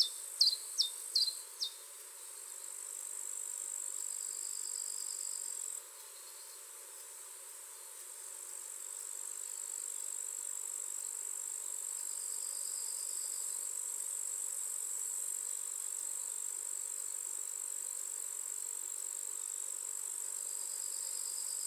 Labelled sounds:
Common Chiffchaff (Phylloscopus collybita)
- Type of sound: song